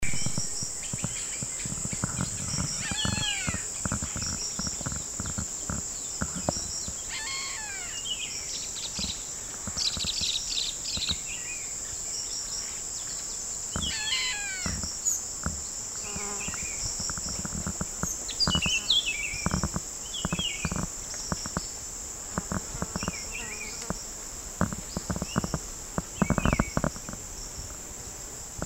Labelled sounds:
Black Caracara (Daptrius ater)
- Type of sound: flight call
- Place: San Lorenzo, Loreto, Peru
- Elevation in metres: 160
- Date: 2013-06-10 09:00